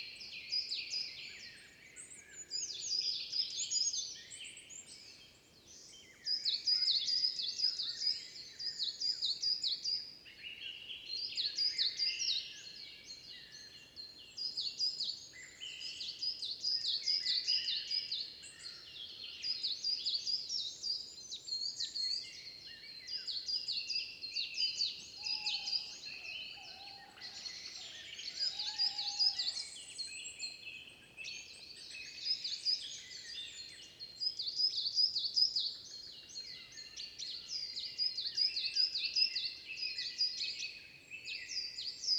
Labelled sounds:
Coal Tit (Periparus ater)
- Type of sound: song